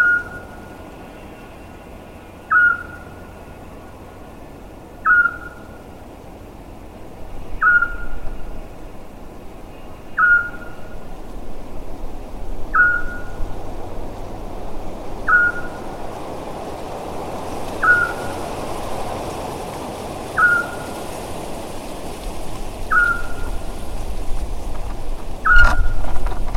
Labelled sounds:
Eurasian Scops Owl (Otus scops)
- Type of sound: song